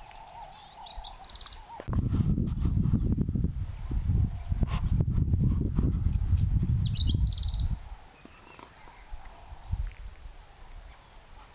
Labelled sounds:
White-bellied Sunbird (Cinnyris talatala)
- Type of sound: call